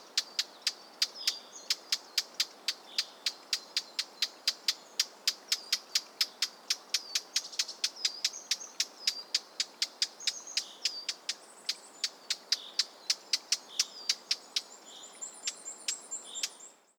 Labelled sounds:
Eurasian Blackcap (Sylvia atricapilla)
- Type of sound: call